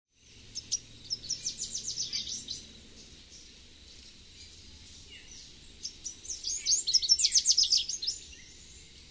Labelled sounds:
Chestnut-capped Warbler (Basileuterus delattrii)
- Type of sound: song
- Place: Finca El Zur, Escuintla, Guatemala
- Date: 2024-02-10 07:00